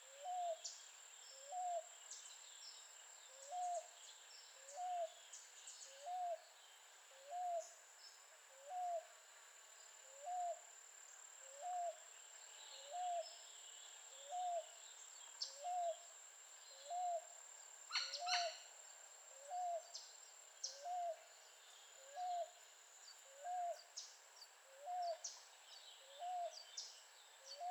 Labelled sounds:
Common Ground Dove (Columbina passerina)
- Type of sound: song